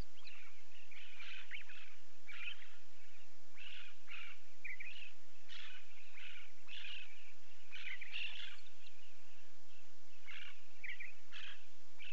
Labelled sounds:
Princess Parrot (Polytelis alexandrae)